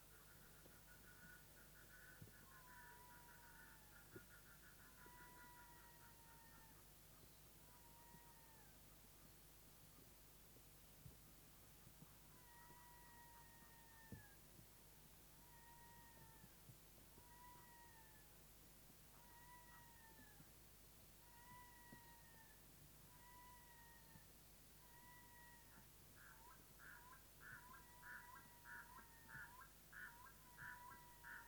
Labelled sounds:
Red-throated Loon (Gavia stellata)
- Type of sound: call